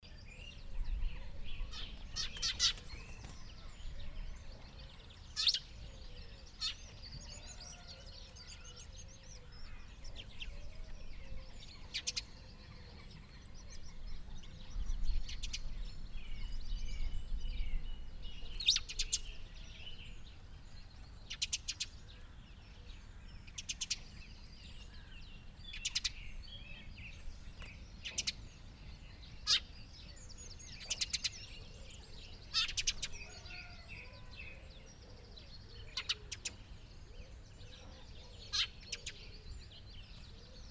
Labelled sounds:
Eurasian Tree Sparrow (Passer montanus)
- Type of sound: call
- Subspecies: montanus
- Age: adult
- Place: Ryedale District (near Helperthorpe), North Yorkshire, England, United Kingdom
- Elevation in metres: 80
- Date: 2020-03-07 06:23
- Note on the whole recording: Tree sparrow call ... DPA 4060s to Zoom H5 ... not filtered ... background noise ... lav mics clipped to twigs ... taken from extended recording